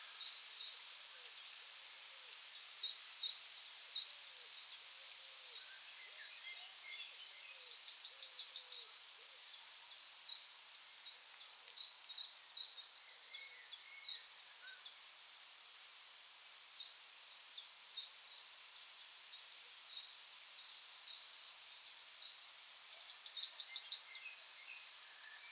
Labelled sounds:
Yellowhammer (Emberiza citrinella)
- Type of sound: song